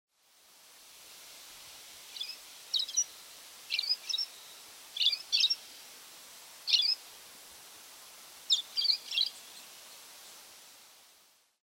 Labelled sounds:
Pileated Parrot (Pionopsitta pileata)
- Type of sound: call
- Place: Alrededores de Sao Francisco de Paula, Rio Grande do Sul, Argentina